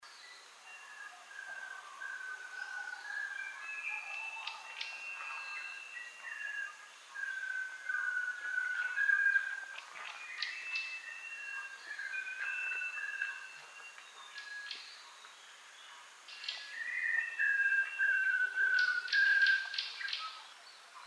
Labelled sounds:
Red-tailed Bristlebill (Bleda syndactylus)
- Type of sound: song
- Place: Budongo Forest, Uganda
- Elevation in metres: 1100
- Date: 2015-03-13 08:04